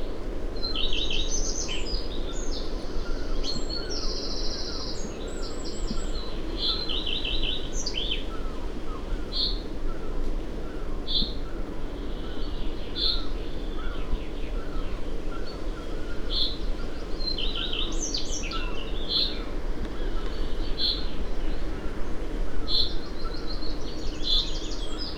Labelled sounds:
Common Redstart (Phoenicurus phoenicurus)
- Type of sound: song